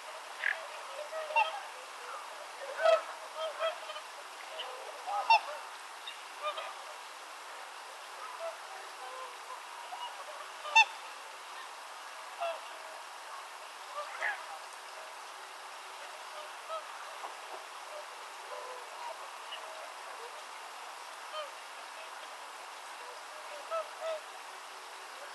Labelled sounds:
Whooper Swan (Cygnus cygnus)